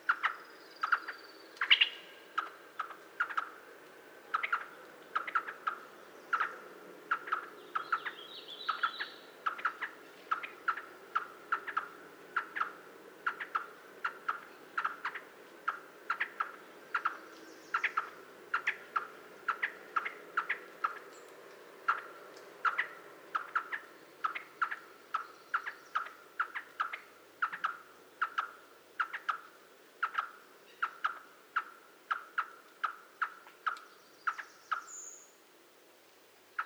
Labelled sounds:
Mountain Trogon (Trogon mexicanus)